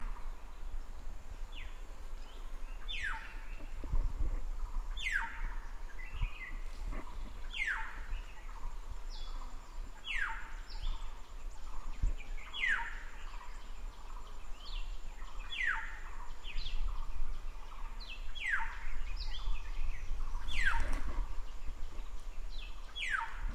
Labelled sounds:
Black-hooded Oriole (Oriolus xanthornus)
- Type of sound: call
- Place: Nameri National Park, Assam, India
- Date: 2011-03-15 07:00
- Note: At Nameri Eco-camp. Not seen